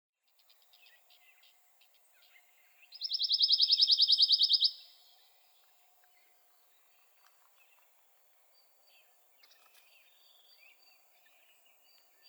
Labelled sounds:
Pine Warbler (Setophaga pinus)
- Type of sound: song
- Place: Three Lakes WMA, Kenansville, Osceola, Florida, United States
- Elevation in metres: 20
- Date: 2013-06-08 08:12
- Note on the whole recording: Birds not seen, no playback